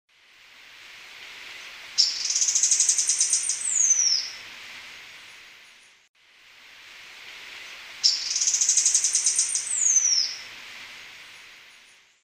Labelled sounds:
Pacific Tuftedcheek (Pseudocolaptes johnsoni)
- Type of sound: song
- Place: Esmeraldas: El Cristal Alto, Río Pachamama valley, Ecuador
- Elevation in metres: 1250